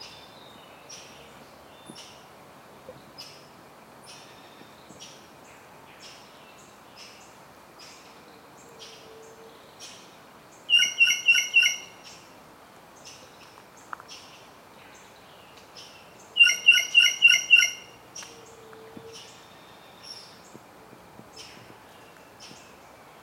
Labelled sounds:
Green Jay (Cyanocorax luxuosus)